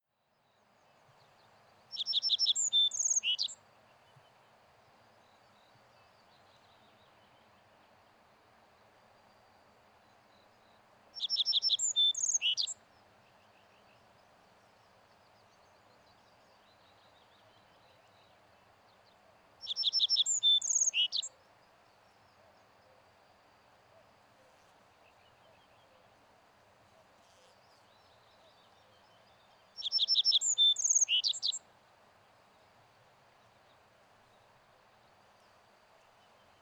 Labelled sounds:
Little Bunting (Emberiza pusilla)
- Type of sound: song
- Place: Kvarkush Mountain, Russian Federation
- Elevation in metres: 900
- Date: 2018-07-04 05:30